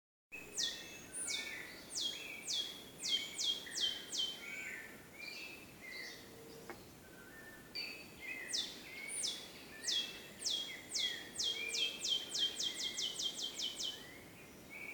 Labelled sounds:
Olive Sparrow (Arremonops rufivirgatus)
- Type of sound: song
- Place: Reserva Natural Absoluta Cabo Blanco. Puntarenas, Costa Rica
- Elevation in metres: 20
- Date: 2015-05-02 08:30
- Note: Ave perchada como a 4 metros de altura